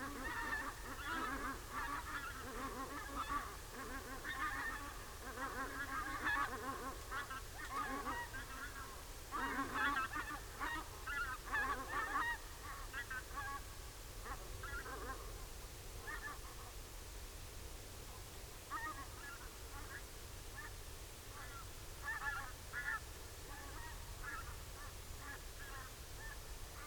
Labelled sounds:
Pink-footed Goose (Anser brachyrhynchus)
- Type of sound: nocturnal flight call